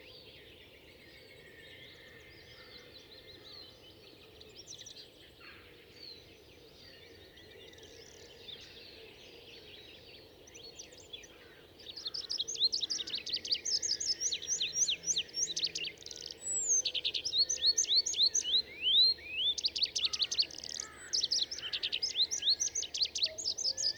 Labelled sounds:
Tree Pipit (Anthus trivialis)
- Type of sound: song